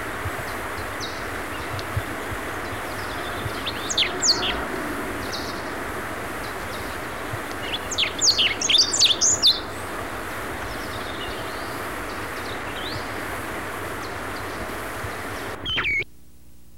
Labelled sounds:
Chestnut-breasted Mountain Finch (Poospizopsis caesar)
- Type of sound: call